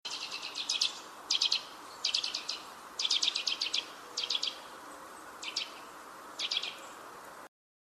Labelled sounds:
Eurasian Nuthatch (Sitta europaea)
- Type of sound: alarm call
- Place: Heiligenberg (Heidelberg), Karlsruhe, Baden-Württemberg, Germany
- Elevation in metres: 440
- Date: 2018-12-27 09:44
- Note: Dense fog